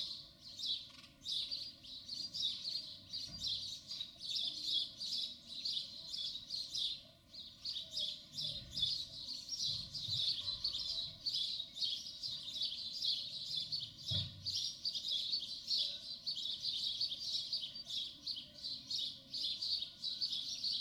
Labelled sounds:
House Sparrow (Passer domesticus)